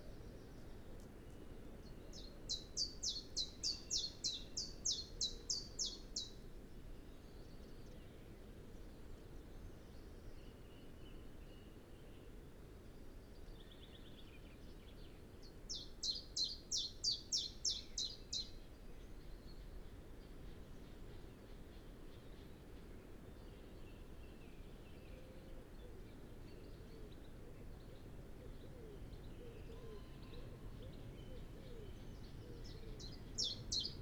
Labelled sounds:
Common Chiffchaff (Phylloscopus collybita)
- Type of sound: song
- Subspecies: collybita
- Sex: male
- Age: adult
- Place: Ryedale District (near West Lutton), North Yorkshire, England, United Kingdom
- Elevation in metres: 100
- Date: 2022-04-16 06:20